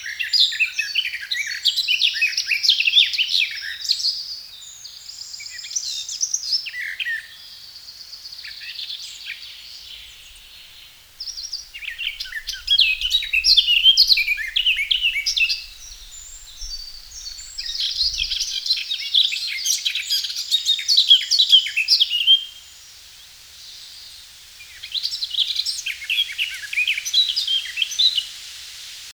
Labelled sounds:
Garden Warbler (Sylvia borin)
- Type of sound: song